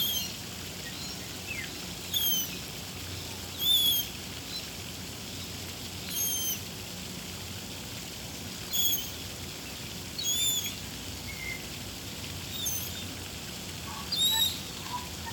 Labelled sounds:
Dusky Moorhen (Gallinula tenebrosa)
- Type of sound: begging call